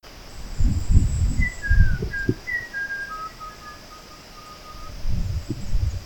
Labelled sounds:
Camiguin Bulbul (Hypsipetes catarmanensis)
- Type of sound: song
- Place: Camiguin Sur, Philippines
- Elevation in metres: 600
- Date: 2016-08-12 07:00